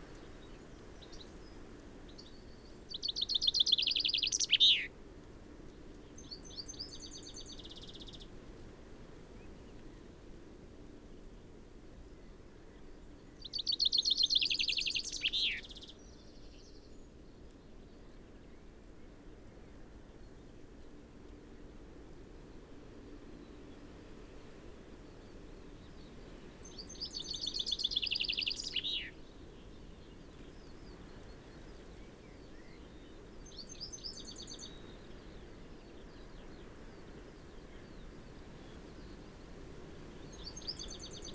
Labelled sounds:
Common Chaffinch (Fringilla coelebs)
- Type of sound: song